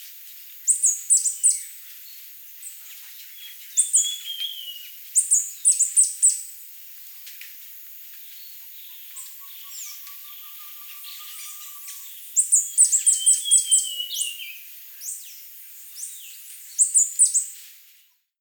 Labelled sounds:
Blue-throated Sapphire (Chlorestes eliciae)
- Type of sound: song
- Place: San Francisco Nature Reserve, Torti, Panama
- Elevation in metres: 320
- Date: 2019-02-24 07:00